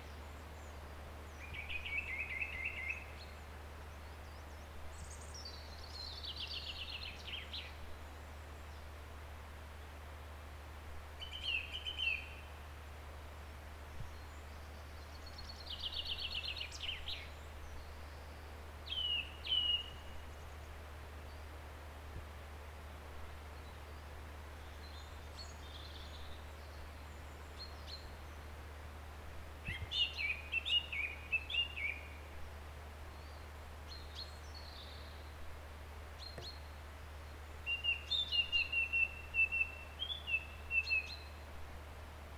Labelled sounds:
Song Thrush (Turdus philomelos)
- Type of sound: subsong